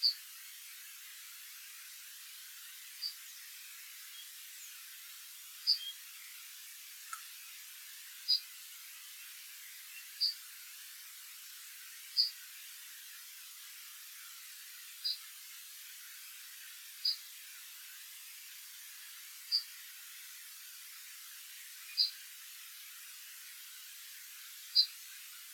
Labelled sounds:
Yellowhammer (Emberiza citrinella)
- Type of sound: call